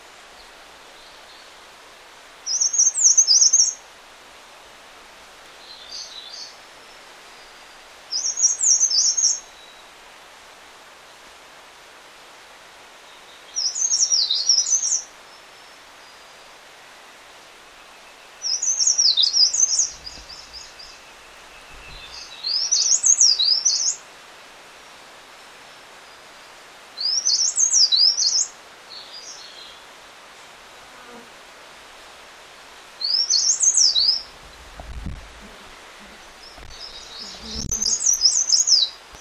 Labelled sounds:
Kloss's Leaf Warbler (Phylloscopus ogilviegranti)
- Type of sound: song
- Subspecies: disturbans
- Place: Longcanggou, Yingjing, Sichuan, China
- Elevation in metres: 1800
- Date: 2015-06-09 16:30